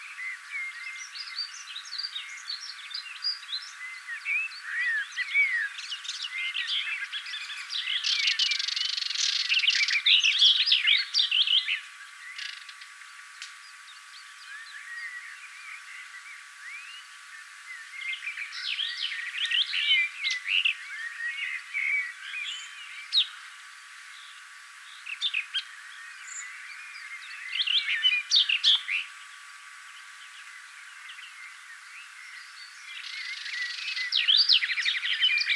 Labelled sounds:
Barred Warbler (Curruca nisoria)